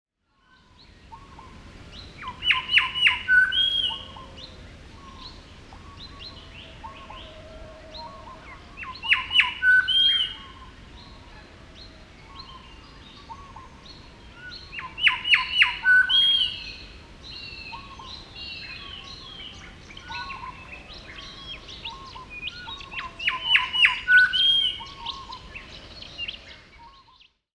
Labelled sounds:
Grey Shrikethrush (Colluricincla harmonica)
- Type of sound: song
- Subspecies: harmonica
- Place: Duck Creek, Bogan Shire Council, New South Wales, Australia
- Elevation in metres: 160
- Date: 2020-08-31 08:30